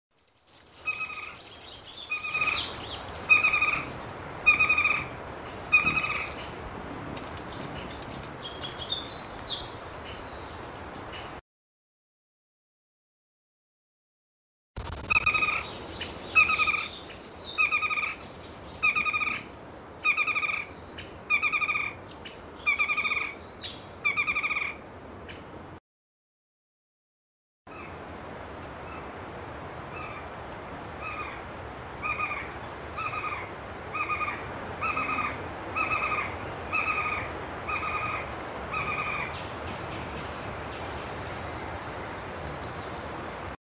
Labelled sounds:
Unicolored Tapaculo (Scytalopus unicolor)
- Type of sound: song, counting song
- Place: Bosque Cachil, Peru
- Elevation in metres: 2500
- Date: 2010-07-11 06:30